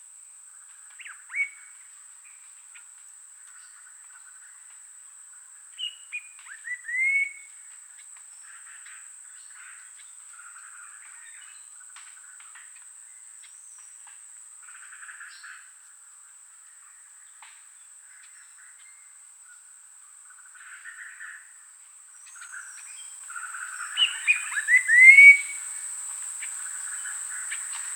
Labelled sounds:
Tanzanian Illadopsis (Illadopsis distans)
- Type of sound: call, song
- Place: Jozani Forest NP, Kusini, Unguja South Region, Tanzania
- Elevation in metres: 20
- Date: 2021-01-08 07:21
- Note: Same as XC717491